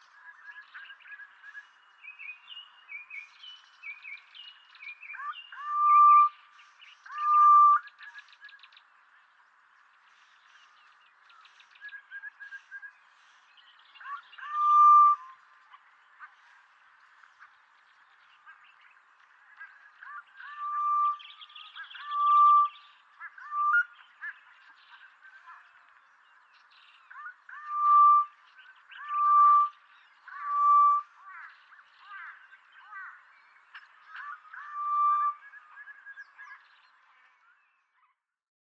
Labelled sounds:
Grey-headed Bushshrike (Malaconotus blanchoti)
- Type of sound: song